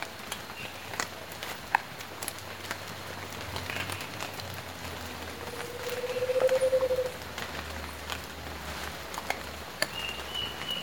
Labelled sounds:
Scaled Antpitta (Grallaria guatimalensis)
- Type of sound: song
- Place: Above Jardín, Antioquia, Colombia
- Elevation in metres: 2000
- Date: 2019-04-05 08:50